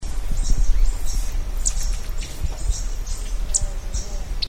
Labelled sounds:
White-bellied Woodstar (Chaetocercus mulsant)
- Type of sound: call
- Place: Rogitama (Reserva Principe de Arcabuco), Colombia
- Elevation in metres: 2200
- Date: 2008-10-31 03:15